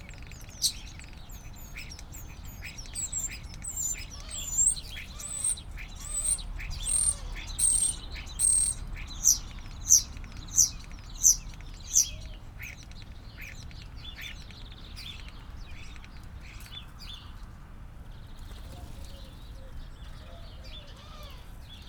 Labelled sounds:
Common Starling (Sturnus vulgaris)